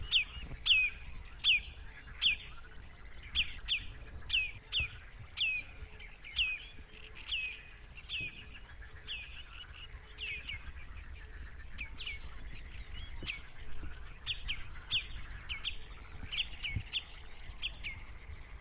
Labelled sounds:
Common Redshank (Tringa totanus)
- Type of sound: alarm call
- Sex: female, male
- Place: Gmina Koniecpol (near Okołowice), częstochowski, śląskie, Poland
- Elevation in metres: 220
- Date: 2019-05-24 17:30